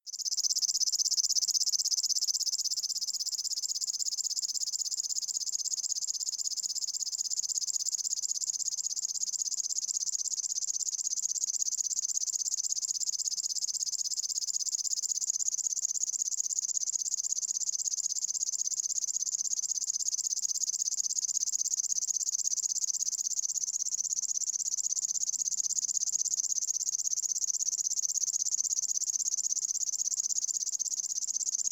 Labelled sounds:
River Warbler (Locustella fluviatilis)
- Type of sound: song
- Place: Solvarbo, Dalarna, Sweden
- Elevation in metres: 130
- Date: 2014-06-10 23:55
- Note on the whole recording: Song from a bird at the edge of a Salix energy forest close to a deep valley. Strong wind